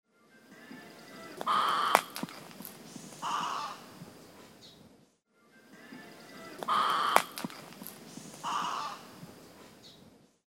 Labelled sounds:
Great Egret (Ardea alba)
- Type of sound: call
- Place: Casitas, Jambelí, El Oro, Ecuador
- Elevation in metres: 0
- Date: 2015-11-05 09:00